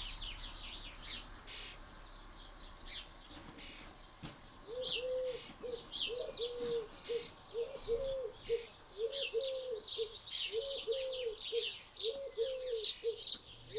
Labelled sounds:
House Sparrow (Passer domesticus)
- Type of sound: call